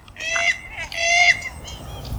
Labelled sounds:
Grey-headed Swamphen (Porphyrio poliocephalus)
- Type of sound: call
- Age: adult
- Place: Ban Khlong Suan (near Tambon Ban Khlong Suan), Amphoe Phra Samut Chedi, Chang Wat Samut Prakan, Thailand
- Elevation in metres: 0
- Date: 2023-12-24 11:18